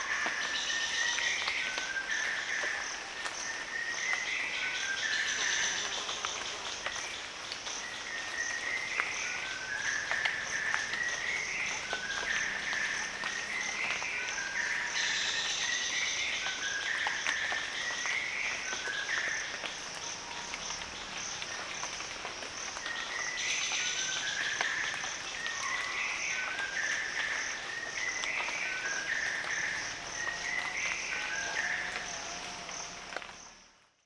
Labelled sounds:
Sri Lanka Spurfowl (Galloperdix bicalcarata)
- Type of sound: song